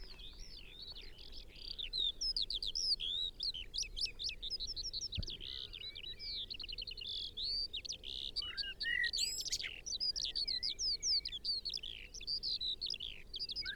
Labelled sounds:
Common Blackbird (Turdus merula)
- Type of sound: song
- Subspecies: merula
- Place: Ryedale District (near West Lutton), North Yorkshire, England, United Kingdom
- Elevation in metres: 100
- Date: 2022-06-15 06:38